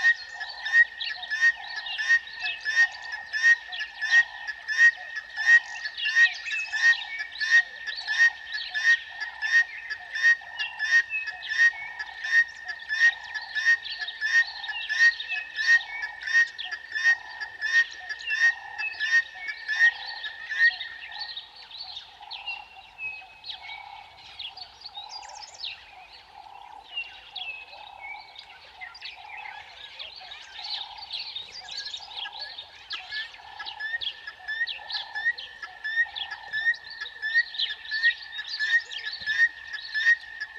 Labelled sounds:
Helmeted Guineafowl (Numida meleagris)
- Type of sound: song